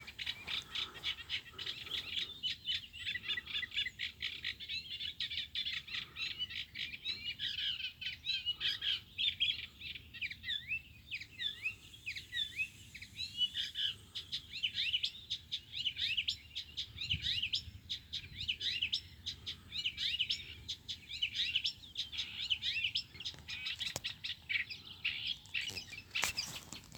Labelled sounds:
Eurasian Reed Warbler (Acrocephalus scirpaceus)
- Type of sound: aberrant, imitation, song, mimicry/imitation
- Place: Kingston upon Hull, Kingston upon Hull, England, United Kingdom
- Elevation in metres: 0
- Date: 2022-05-17 00:00